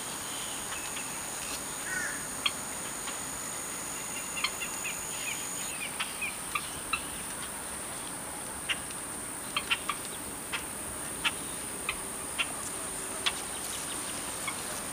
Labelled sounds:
Sora (Porzana carolina)
- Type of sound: call